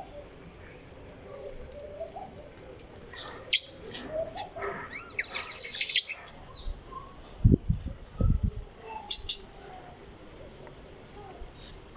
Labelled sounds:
Compact Weaver (Ploceus superciliosus)